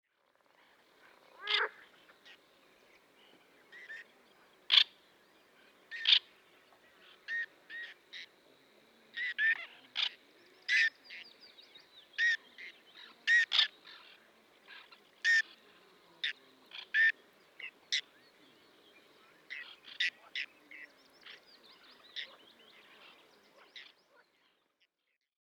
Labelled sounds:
White-winged Tern (Chlidonias leucopterus)
- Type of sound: call
- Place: Biebrza National Park, Poland
- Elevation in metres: 110
- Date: 2016-05-10 10:29